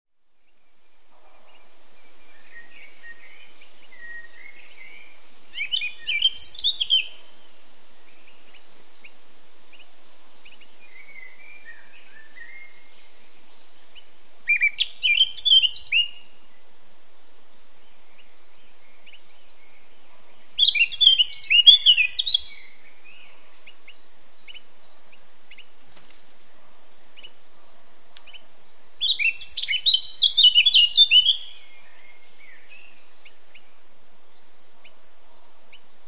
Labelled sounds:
Eurasian Blackcap (Sylvia atricapilla)
- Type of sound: song
- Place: Zaczerlany, Podlaskie Voivodeship, Poland
- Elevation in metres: 130
- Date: 2018-06-09 16:30
- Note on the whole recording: Recorded with Song Meter SM4 placed 1m above ground in forest edge near a meadow with a small stream